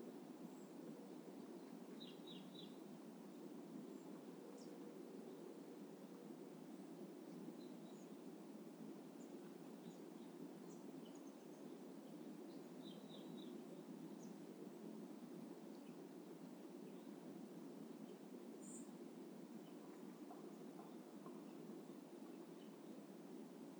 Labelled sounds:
Marsh Tit (Poecile palustris)
- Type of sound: call